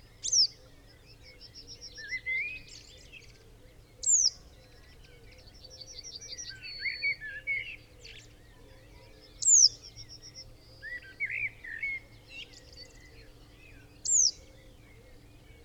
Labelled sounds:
Western Yellow Wagtail (Motacilla flava)